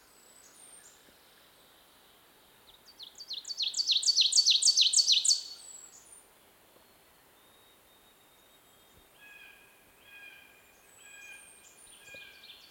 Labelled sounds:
Ovenbird (Seiurus aurocapilla)
- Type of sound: song